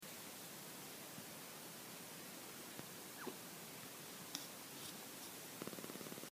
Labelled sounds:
Elf Owl (Micrathene whitneyi)
- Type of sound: call
- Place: Riverside, California, United States
- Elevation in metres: 220
- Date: 2013-05-26 02:17